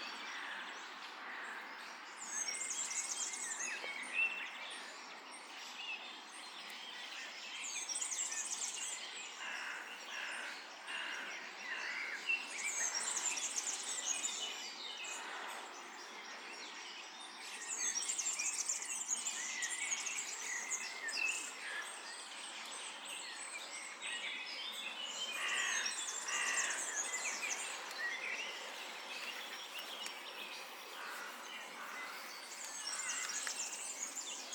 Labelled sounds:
European Serin (Serinus serinus)
- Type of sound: call